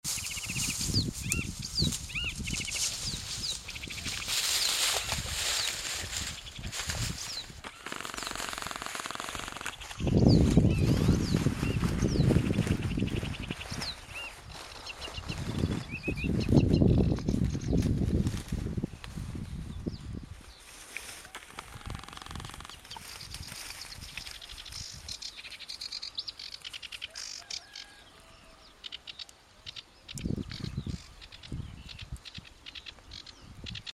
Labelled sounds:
Sedge Warbler (Acrocephalus schoenobaenus)
- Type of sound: song
- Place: Toky, Pidvolochys'kyi district, Ternopil's'ka oblast, Ukraine
- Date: 2017-05-02 11:44